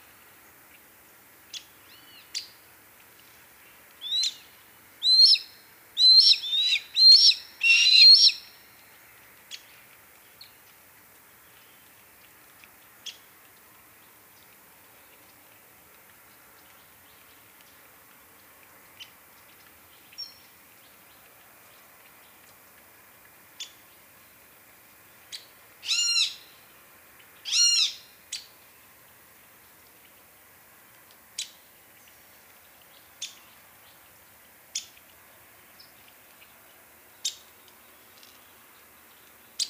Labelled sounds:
Harris's Hawk (Parabuteo unicinctus)
- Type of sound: call